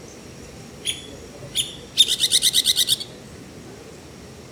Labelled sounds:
White-spotted Woodpecker (Veniliornis spilogaster)
- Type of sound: song
- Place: Truticultura Sobradinho, Itamonte, State of Minas Gerais, Brazil
- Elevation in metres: 1300
- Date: 2022-07-18 14:10